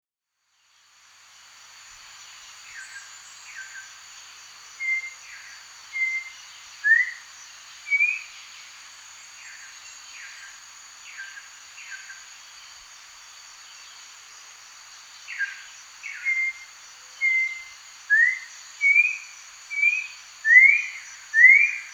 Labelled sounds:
Orange-backed Troupial (Icterus croconotus)